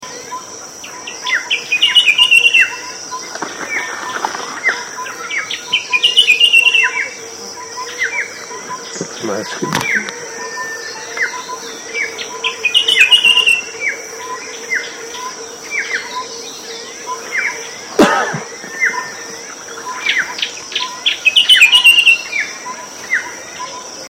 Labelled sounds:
Puvel's Illadopsis (Illadopsis puveli)
- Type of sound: song
- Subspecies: puveli
- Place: Atewa Range, Ghana
- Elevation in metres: 800
- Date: 2014-02-08 08:00